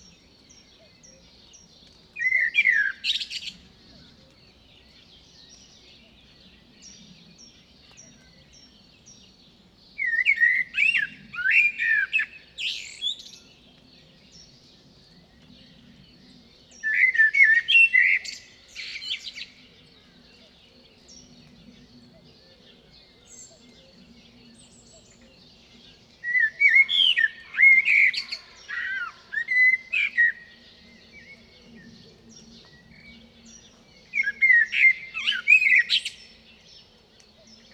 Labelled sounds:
Common Blackbird (Turdus merula)
- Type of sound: song